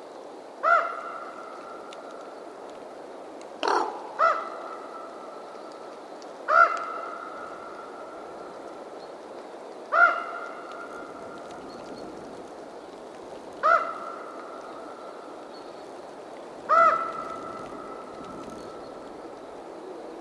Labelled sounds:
Northern Raven (Corvus corax)